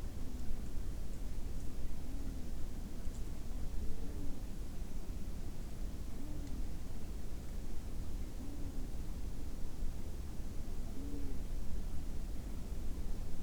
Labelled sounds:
Long-eared Owl (Asio otus)